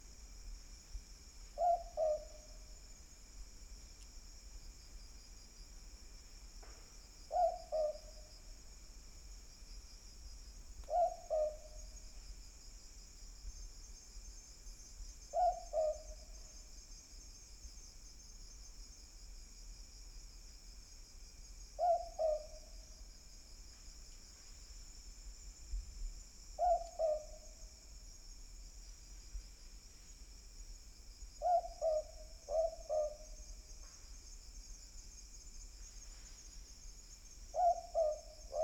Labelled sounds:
Australian Boobook (Ninox boobook)
- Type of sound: song
- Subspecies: cinnamomina
- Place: Babar, inland from Tepa, Maluku, Indonesia
- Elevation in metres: 50
- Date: 2009-08-17 20:30